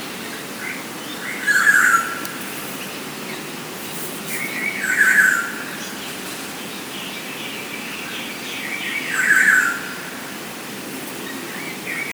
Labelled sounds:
Olive-backed Oriole (Oriolus sagittatus)
- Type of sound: call